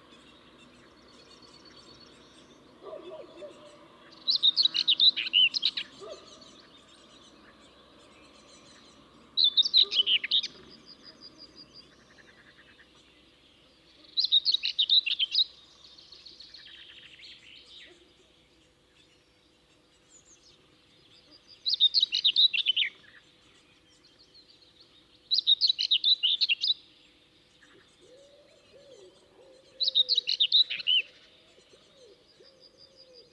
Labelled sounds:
Common Whitethroat (Curruca communis)
- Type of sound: song